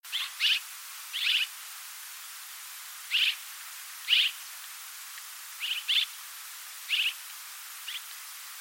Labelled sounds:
Greater Striped Swallow (Cecropis cucullata)
- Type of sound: flight call
- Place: Barkly East, Drakensberg District, Eastern Cape, South Africa
- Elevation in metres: 2500
- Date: 2016-03-19 11:00
- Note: Birds heard calling while flying around a culvert